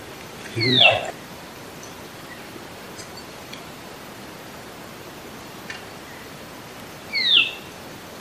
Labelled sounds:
Band-tailed Manakin (Pipra fasciicauda)
- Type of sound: song
- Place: Jataí, State of Goiás, Brazil
- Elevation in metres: 600
- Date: 2019-01-22 14:41